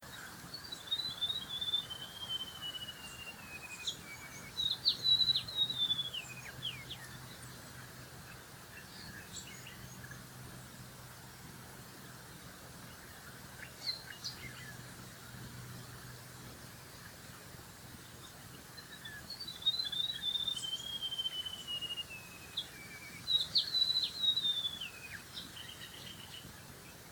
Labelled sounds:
White-throated Gerygone (Gerygone olivacea)
- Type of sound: song
- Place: Waterbank, Western Australia, Australia
- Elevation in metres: 110
- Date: 2012-06-23 07:30